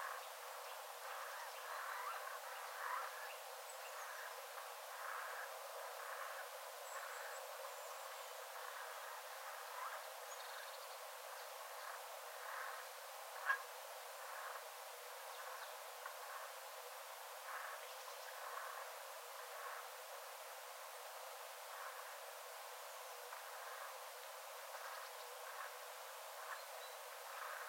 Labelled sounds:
Eurasian Jay (Garrulus glandarius)
- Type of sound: subsong